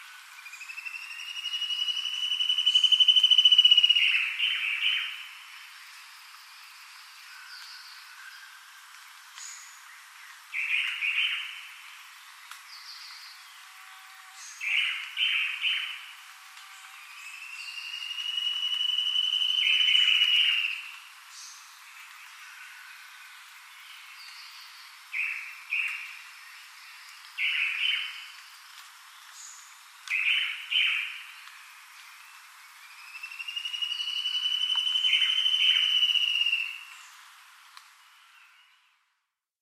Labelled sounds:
Spot-backed Antshrike (Hypoedaleus guttatus)
- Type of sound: song
- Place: Reserva Ecológica de Guapi Açu (REGUA), RJ, Brazil
- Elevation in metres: 500
- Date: 2015-10-24 09:00